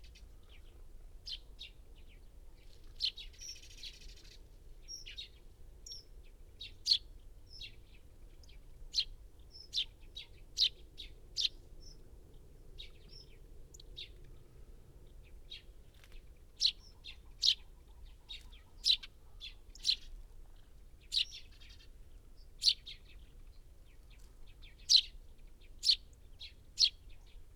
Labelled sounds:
Eurasian Tree Sparrow (Passer montanus)
- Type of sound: call